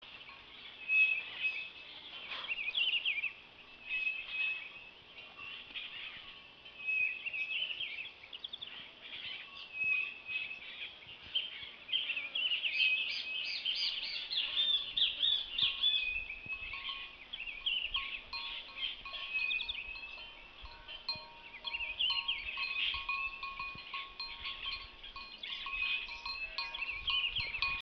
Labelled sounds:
White-bellied Nothura (Nothura boraquira)
- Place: JUAZEIRO-BA - FAZENDA LAJES, Brazil
- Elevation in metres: 380
- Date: 2009-01-19 10:30